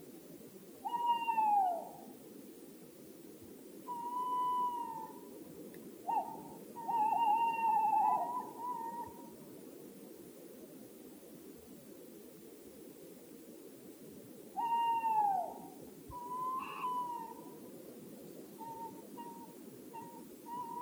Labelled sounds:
Tawny Owl (Strix aluco)
- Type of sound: song